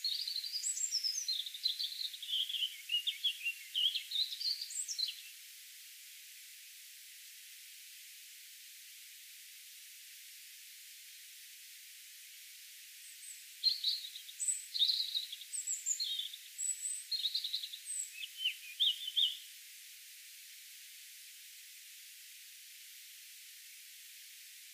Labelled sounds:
European Robin (Erithacus rubecula)
- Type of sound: song